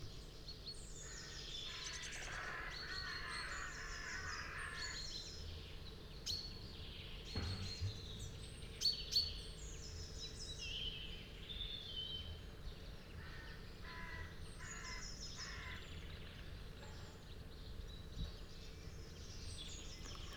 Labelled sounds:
Carrion Crow (Corvus corone)
- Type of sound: call, flight call
- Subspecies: corone
- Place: Ryedale District (near West Lutton), North Yorkshire, England, United Kingdom
- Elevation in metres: 110
- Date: 2021-03-21 07:54